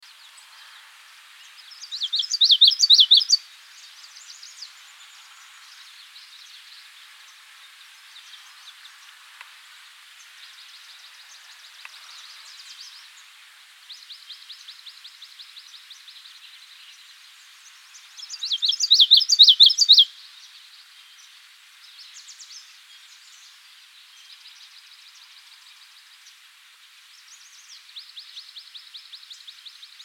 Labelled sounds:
Common Yellowthroat (Geothlypis trichas)
- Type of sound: song
- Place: Minnesota Valley NWR, Old Cedar Ave Bridge, Hennepin, Minnesota, United States
- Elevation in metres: 220
- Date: 2012-06-30 07:58